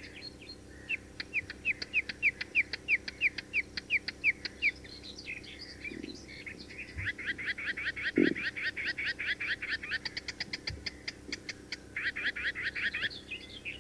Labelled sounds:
Marsh Warbler (Acrocephalus palustris)
- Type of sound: song